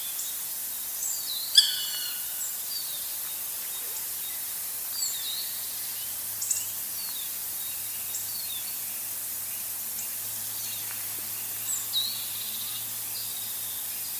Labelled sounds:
Black Woodpecker (Dryocopus martius)